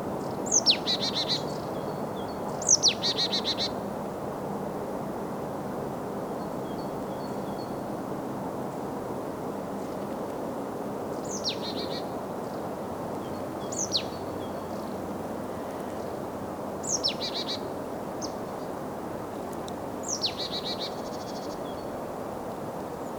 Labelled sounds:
Marsh Tit (Poecile palustris)